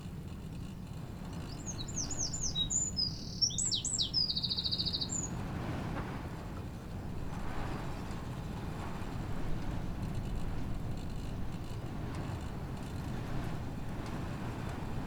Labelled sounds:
Eurasian Wren (Troglodytes troglodytes)
- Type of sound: song
- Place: Ryedale District (near Helperthorpe), North Yorkshire, England, United Kingdom
- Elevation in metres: 80
- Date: 2017-03-21 05:50
- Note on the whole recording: Wren song ... not filtered ... Olympus LS11 integral mics ... background noise